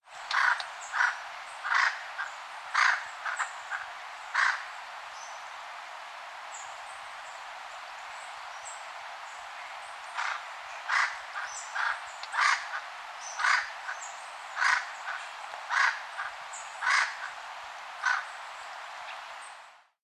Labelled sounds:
Blue-banded Toucanet (Aulacorhynchus coeruleicinctis)
- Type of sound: song
- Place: Manu road high, Peru
- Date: 2009-09-19 15:00
- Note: ID certainty 100%. (Archiv. tape 541 side A track 115 seq. A)